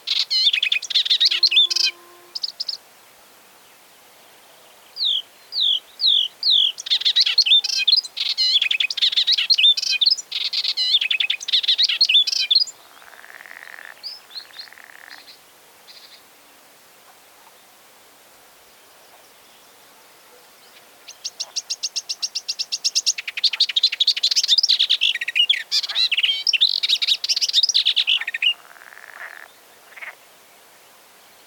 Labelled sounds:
Melodious Warbler (Hippolais polyglotta)
- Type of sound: song